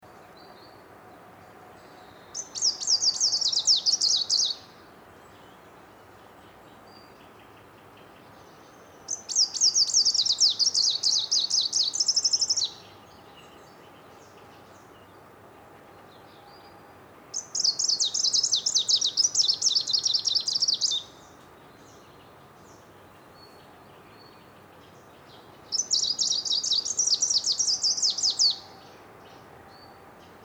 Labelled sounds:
Greenish Warbler (Phylloscopus trochiloides)
- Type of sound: song
- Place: Białystok, Podlaskie Voivodeship, Poland
- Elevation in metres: 140
- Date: 2014-06-04 05:00